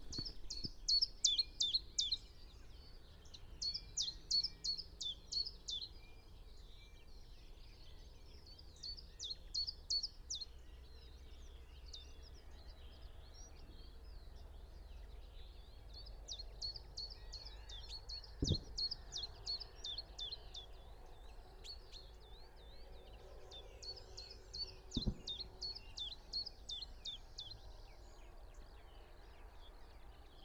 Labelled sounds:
Common Chiffchaff (Phylloscopus collybita)
- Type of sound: song
- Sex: male
- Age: adult
- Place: Ryedale District (near West Lutton), North Yorkshire, England, United Kingdom
- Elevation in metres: 80
- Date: 2023-04-05 07:57